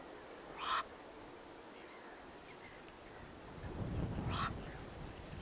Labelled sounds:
Egyptian Goose (Alopochen aegyptiaca)
- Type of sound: alarm call
- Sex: male
- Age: adult
- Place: Gmina Zator (near Zator), oświęcimski, małopolskie, Poland
- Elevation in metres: 240
- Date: 2022-05-23 16:00